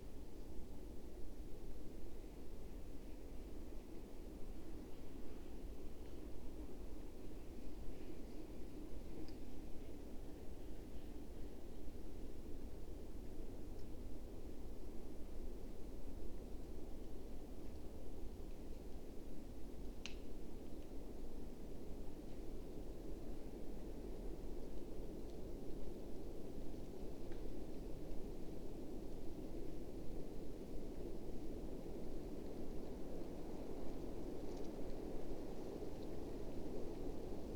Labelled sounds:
Great Grey Owl (Strix nebulosa)
- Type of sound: song